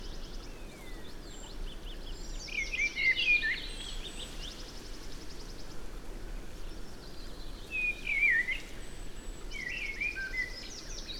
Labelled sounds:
Mistle Thrush (Turdus viscivorus)
- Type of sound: song
- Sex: male
- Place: Dervaig, Argyll and Bute, United Kingdom
- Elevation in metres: 0
- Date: 2011-05-01 05:40
- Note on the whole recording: Mistle thrush song ... not filtered ... parabolic